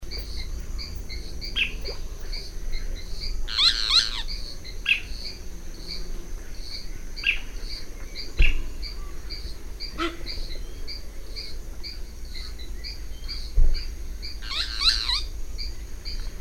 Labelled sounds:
Boat-billed Flycatcher (Megarynchus pitangua)
- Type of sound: song
- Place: Miranda, MS. Refúgio da Ilha, Brazil
- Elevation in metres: 110
- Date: 2013-10-11 18:20
- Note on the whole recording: along levée with water on one side and forest on the other - same bird as in XC351267